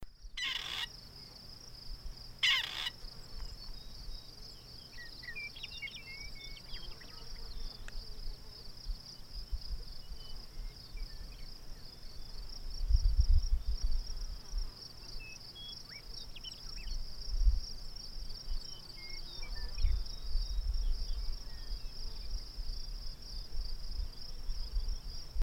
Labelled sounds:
Grey Partridge (Perdix perdix)
- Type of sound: call
- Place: Kevin Rim, Toole County, Montana, United States
- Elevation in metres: 1200
- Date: 2015-06-06 06:20